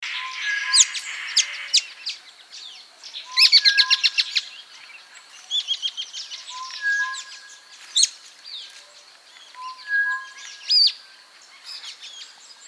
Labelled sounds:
Speckled Mousebird (Colius striatus)
- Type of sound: call
- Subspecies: kikuyensis
- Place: PDs Patch, W of Arusha, Arusha Region, Tanzania
- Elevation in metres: 1400
- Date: 2017-11-14 07:08